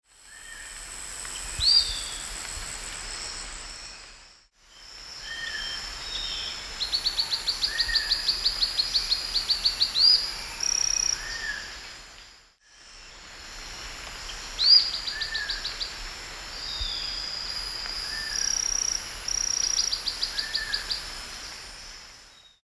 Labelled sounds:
Northern Tufted Flycatcher (Mitrephanes phaeocercus)
- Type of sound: song
- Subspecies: berlepschi
- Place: Esmeraldas: Playa de Oro, foothill zone ca. 7 km E of village, Río Santiago, Ecuador
- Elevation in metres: 130
- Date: 1997-04-29
- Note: Moore et al. 2013: Bird Sounds of Ecuador DVD Intervals partially shortened